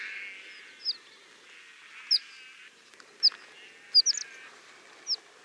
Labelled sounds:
Horned Lark (Eremophila alpestris)
- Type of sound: flight call
- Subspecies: brandti
- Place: Chandmani, Khovd, Mongolia
- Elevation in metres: 3400
- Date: 2022-08-28 10:00